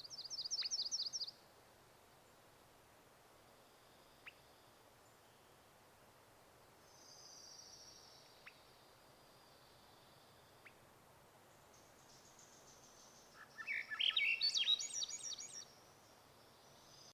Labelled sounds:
Swainson's Thrush (Catharus ustulatus)